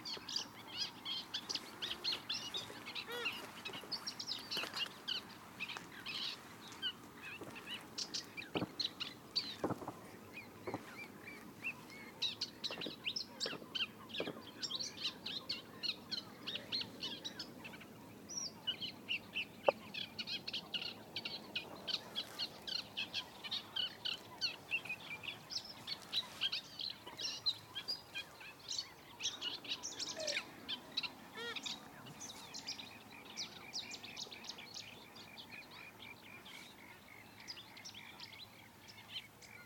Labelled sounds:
Moustached Warbler (Acrocephalus melanopogon)
- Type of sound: song